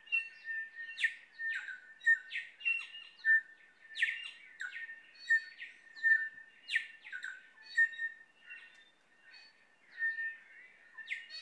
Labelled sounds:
New Zealand Bellbird (Anthornis melanura)
- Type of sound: song